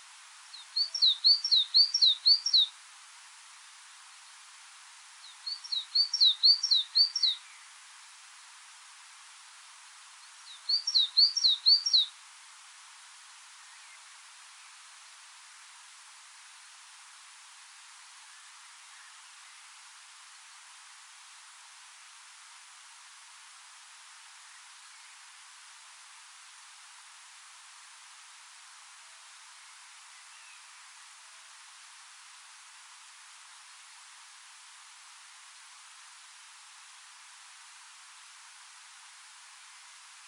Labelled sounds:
Coal Tit (Periparus ater)
- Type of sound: song